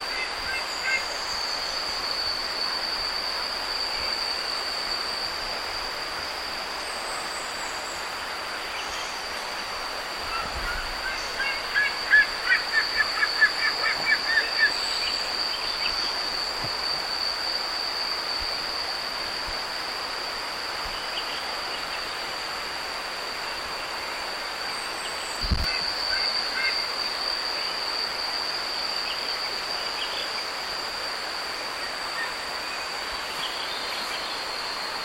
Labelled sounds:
White-bellied Sea Eagle (Haliaeetus leucogaster)
- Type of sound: call
- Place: Carita, West Java, Indonesia
- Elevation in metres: 240
- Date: 2014-09-26 10:00